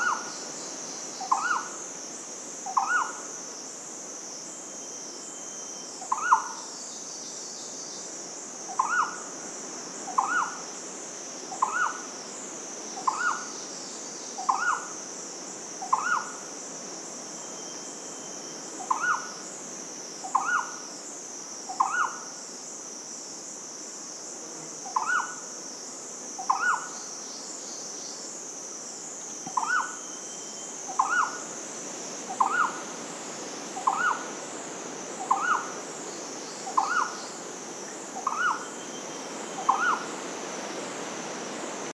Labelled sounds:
Necklaced Barbet (Psilopogon auricularis)
- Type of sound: song